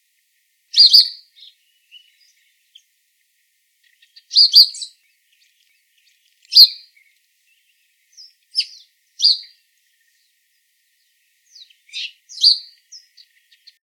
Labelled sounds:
House Sparrow (Passer domesticus)
- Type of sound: call
- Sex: male
- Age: adult
- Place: City of Matlosana (near Klerksdorp), Southern DC, North West, South Africa
- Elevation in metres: 1400
- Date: 2021-04-16 07:30
- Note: Calling at entrance to game reserve